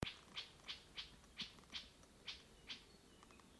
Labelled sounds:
Kauai Elepaio (Chasiempis sclateri)
- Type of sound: call
- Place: Alaka'i Swamp trail, Kaua'i, Hawaii, United States
- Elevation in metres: 1100
- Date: 2015-01-09 15:00